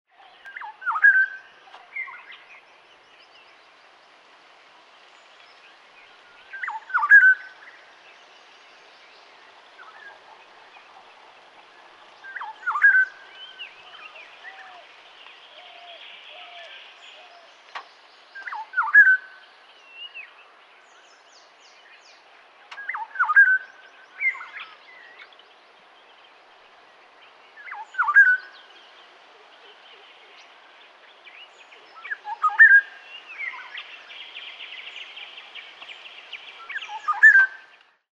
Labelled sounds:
Black-hooded Oriole (Oriolus xanthornus)
- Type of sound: song
- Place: Yala National Park, Sri Lanka
- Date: 2016-03-26 8:00